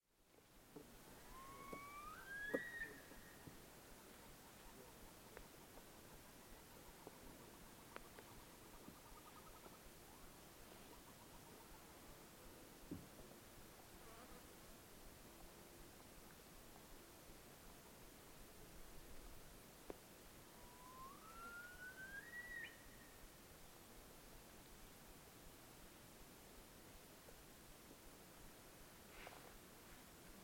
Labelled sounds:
Himalayan Snowcock (Tetraogallus himalayensis)
- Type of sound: call
- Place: Almaty, Karasay District, Almaty Province, Kazakhstan
- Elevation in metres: 3300
- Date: 2017-06-26 08:30
- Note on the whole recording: Distant calls from bird in rocky valley or slope above. Not seen, but others seen soon afterwards in nearby area